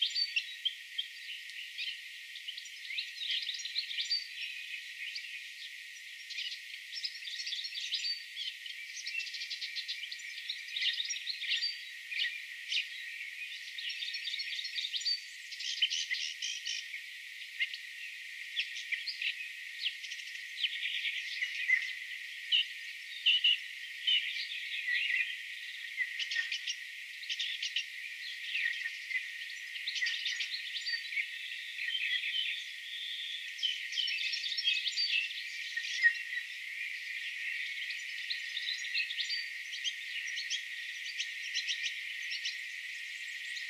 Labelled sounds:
Woodchat Shrike (Lanius senator)
- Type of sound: song